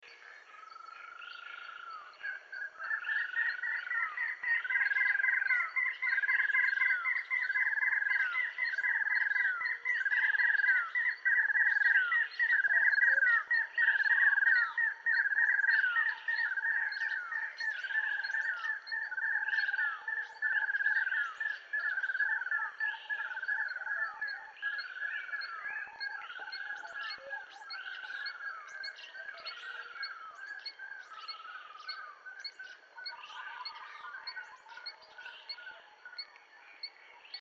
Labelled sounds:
Ash-throated Crake (Mustelirallus albicollis)
- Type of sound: duet
- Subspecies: albicollis
- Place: Barba Azul Nature Reserve, Beni, Bolivia
- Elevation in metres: 150
- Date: 2021-11-18 05:28